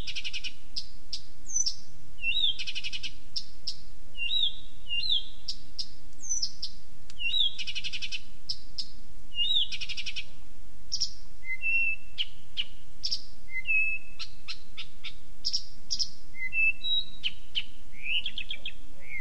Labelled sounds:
Blyth's Reed Warbler (Acrocephalus dumetorum)
- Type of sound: song